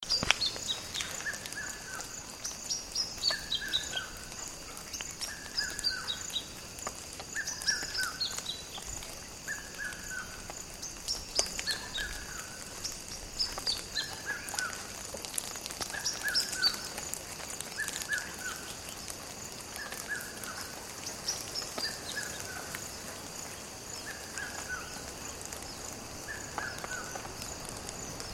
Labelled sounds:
Ashy Flycatcher (Muscicapa caerulescens)
- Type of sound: song
- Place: Xanadu Farm, Lusaka, Zambia
- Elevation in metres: 1300
- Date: 2015-01-02 09:30
- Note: Noisy during rain. Rain in background